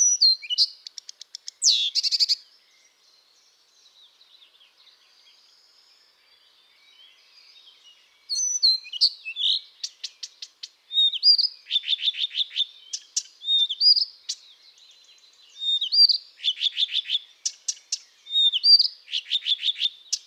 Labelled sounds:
Blyth's Reed Warbler (Acrocephalus dumetorum)
- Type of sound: song